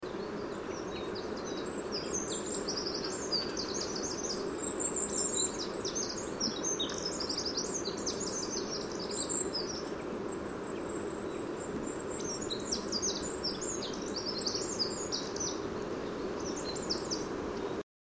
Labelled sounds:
Eurasian Wren (Troglodytes troglodytes)
- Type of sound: song
- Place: Pilat Natural Regional Park (near Pélussin), Loire, Auvergne-Rhône-Alpes, France
- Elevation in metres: 1100
- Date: 2018-10-21 08:30
- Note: Chant incomplet. Chant de fin de saison!